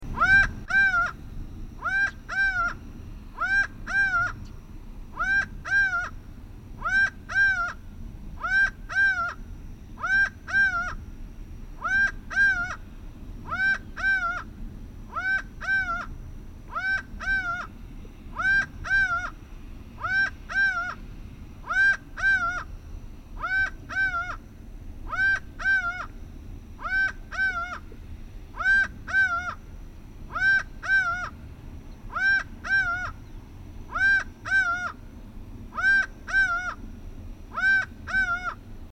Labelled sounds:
Laughing Falcon (Herpetotheres cachinnans)
- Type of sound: song
- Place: Minatitlan, refineria de SAnta Alejandrina, Veracruz, Mexico
- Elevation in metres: 40
- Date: 2013-03-30 10:00
- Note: a single bird singing